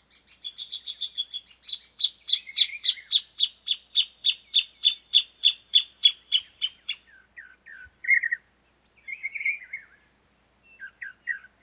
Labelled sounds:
Plain Thornbird (Phacellodomus inornatus)
- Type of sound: song